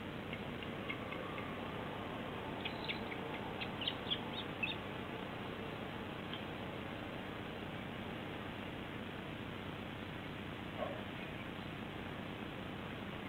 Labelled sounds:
Crested Honey Buzzard (Pernis ptilorhynchus)
- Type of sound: begging call, call
- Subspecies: orientalis
- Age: nestling
- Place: Northern Taiwan, Taiwan
- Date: 2021-07-08 14:29